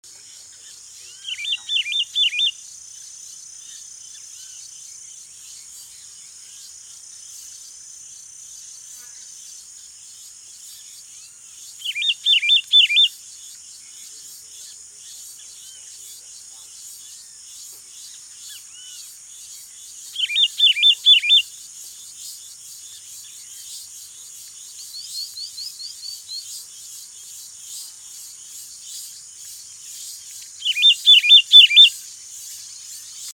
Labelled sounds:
Grey-eyed Greenlet (Hylophilus amaurocephalus)
- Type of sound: song
- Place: São Francisco do Conde, Bahia, Brazil
- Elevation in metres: 0
- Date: 2001-11-25 07:16
- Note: in scrub behind mangroves